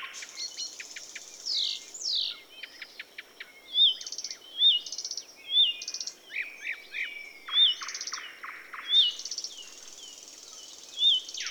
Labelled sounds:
Blyth's Reed Warbler (Acrocephalus dumetorum)